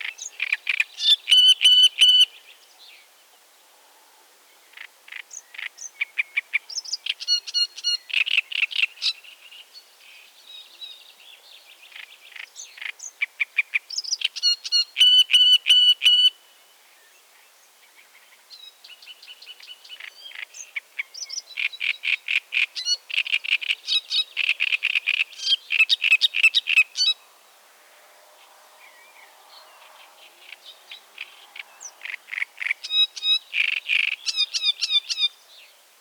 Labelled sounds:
Great Reed Warbler (Acrocephalus arundinaceus)
- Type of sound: song